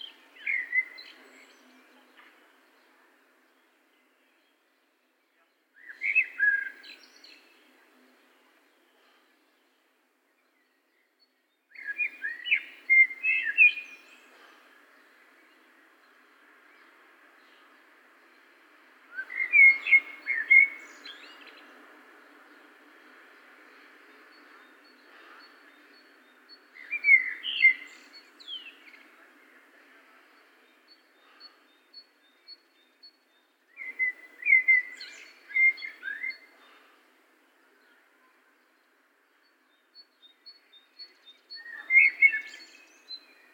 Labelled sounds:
Common Blackbird (Turdus merula)